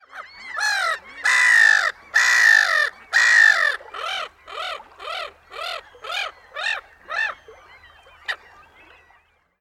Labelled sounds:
Black-headed Gull (Chroicocephalus ridibundus)
- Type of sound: call
- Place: Lövöbådan, Västerbottens län, Sweden
- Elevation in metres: 0
- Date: 2020-04-22 06:00